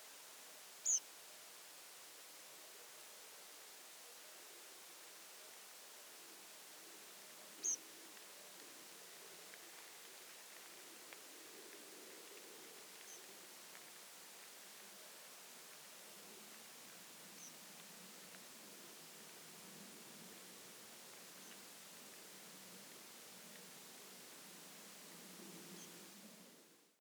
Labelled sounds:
Tree Pipit (Anthus trivialis)
- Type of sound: flight call